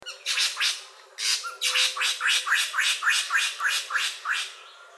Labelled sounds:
Greater Racket-tailed Drongo (Dicrurus paradiseus)
- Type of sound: call, song
- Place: Aldona, North Goa, Goa, India
- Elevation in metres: 0
- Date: 2012-10-21 13:15